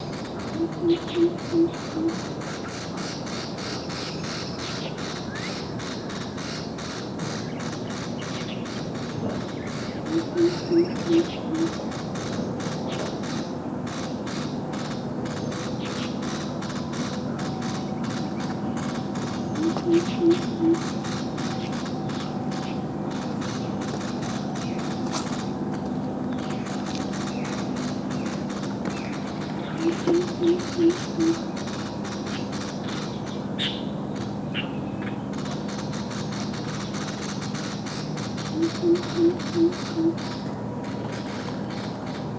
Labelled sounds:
Greater Coucal (Centropus sinensis)
- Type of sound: song
- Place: Koxinga Shrine, Taiwan
- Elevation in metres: 20
- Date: 2020-12-29 08:09
- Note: Recorded by Sony PCM M10. Normalized